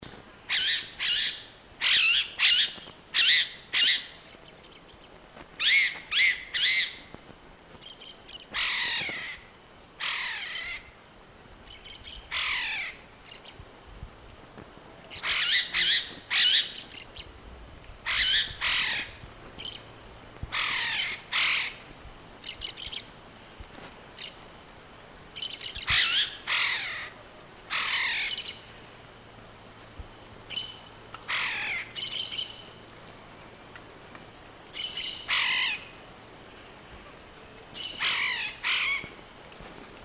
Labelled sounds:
Black-capped Donacobius (Donacobius atricapilla)
- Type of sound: call
- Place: San Lorenzo, Loreto, Peru
- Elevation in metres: 160
- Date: 2013-06-10 10:00